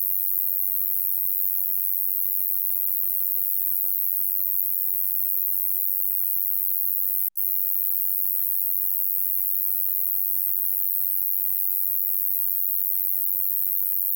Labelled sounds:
Large Conehead (Ruspolia nitidula)
- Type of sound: calling song